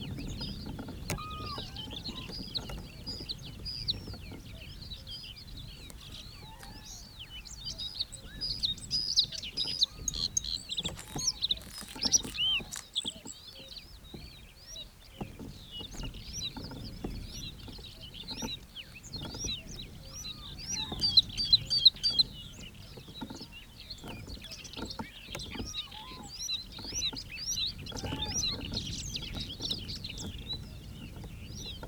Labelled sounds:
Bluethroat (Luscinia svecica)
- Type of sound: song